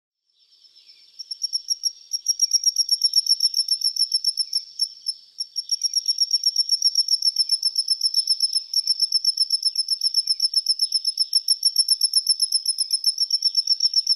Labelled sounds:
Pennant-winged Nightjar (Caprimulgus vexillarius)
- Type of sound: song
- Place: Kawambwa area, Luapula province, Zambia
- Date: 2016-09-17 05:15